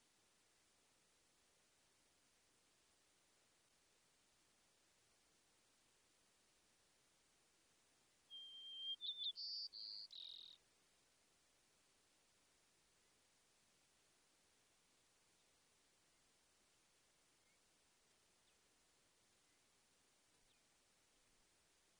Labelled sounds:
White-crowned Sparrow (Zonotrichia leucophrys)
- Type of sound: song